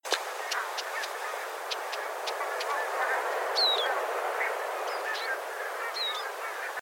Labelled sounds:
Eurasian Siskin (Spinus spinus)
- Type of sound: flight call
- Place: Gedser, Kroghage, Denmark
- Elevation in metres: 3
- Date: 2017-11-04 09:21
- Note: Call of birds (flock) on migration. This includes the 'odd' first 2.5 sec calls - very commonly heard on migration - but guess not always associated with siskin. Filtering option 'high pass' used in Audacity. In addition, a volume increase applied